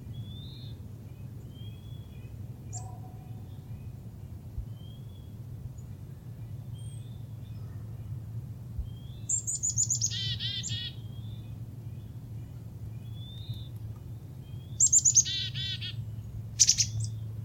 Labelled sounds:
Black-capped Chickadee (Poecile atricapillus)
- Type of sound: song